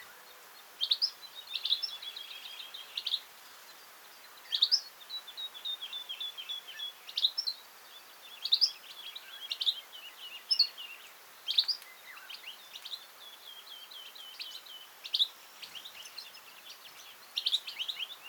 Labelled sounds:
European Goldfinch (Carduelis carduelis)